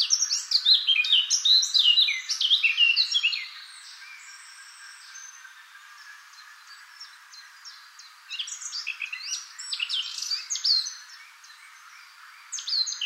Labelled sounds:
Eurasian Blackcap (Sylvia atricapilla)
- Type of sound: song